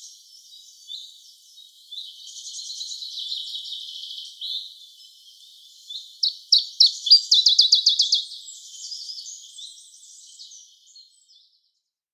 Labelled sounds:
Iberian Chiffchaff (Phylloscopus ibericus)
- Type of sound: song